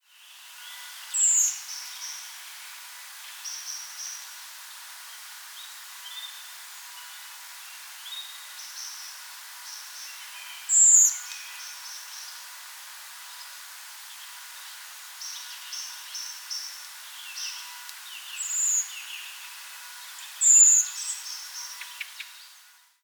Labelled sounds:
Redwing (Turdus iliacus)
- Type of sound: call
- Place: Tychy, Tychy, śląskie, Poland
- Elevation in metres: 260
- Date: 2019-03-07 18:00